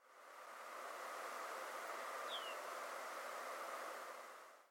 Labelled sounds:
Lapland Longspur (Calcarius lapponicus)
- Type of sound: nocturnal flight call
- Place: Groningen, Groningen, Groningen, Netherlands
- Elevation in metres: 0
- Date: 2019-11-06 20:30